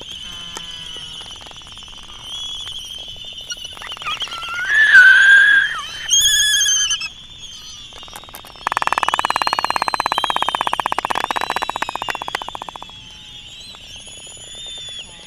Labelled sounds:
Laysan Albatross (Phoebastria immutabilis)